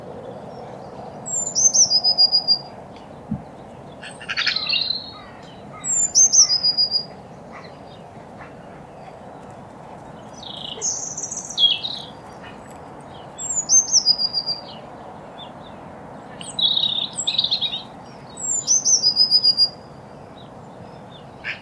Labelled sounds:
Eurasian Blue Tit (Cyanistes caeruleus)
- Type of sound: song
- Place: Great Britain (near Saint Mellons), Cardiff, Wales, United Kingdom
- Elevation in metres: 10
- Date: 2021-03-07 08:50